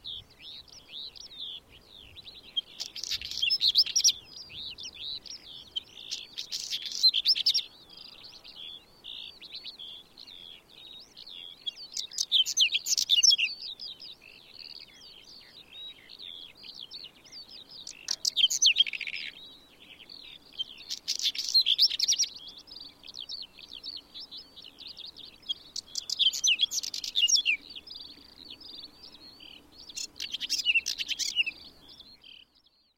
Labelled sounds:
Whinchat (Saxicola rubetra)
- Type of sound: song